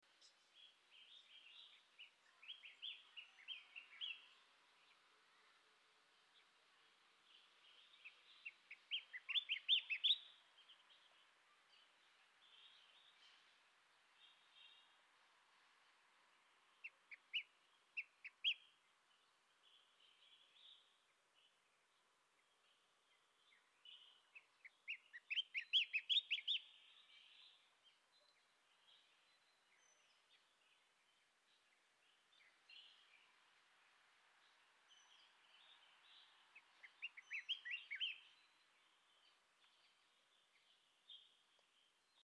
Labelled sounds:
Collared Finchbill (Spizixos semitorques)
- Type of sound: call
- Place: 天目山, Hangzhou, Zhejiang, China
- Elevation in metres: 600
- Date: 2023-05-02 16:47